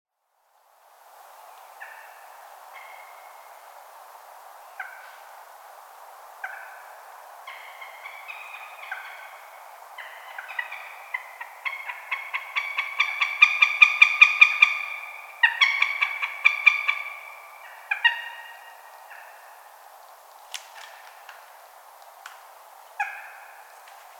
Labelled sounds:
Northern Goshawk (Accipiter gentilis)
- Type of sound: call, duet, song
- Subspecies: gentilis
- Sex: female, male
- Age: adult
- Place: Gmina Leoncin (near Leoncin), nowodworski, mazowieckie, Poland
- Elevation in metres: 70
- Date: 2021-03-04 12:00
- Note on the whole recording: Male advertising call to the female